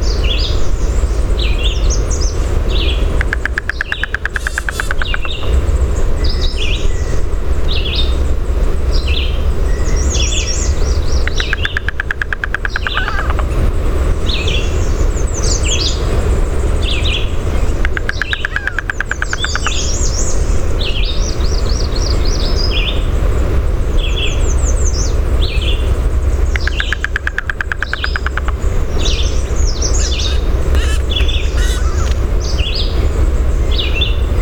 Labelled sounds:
Yellow-billed Cuckoo (Coccyzus americanus)
- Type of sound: call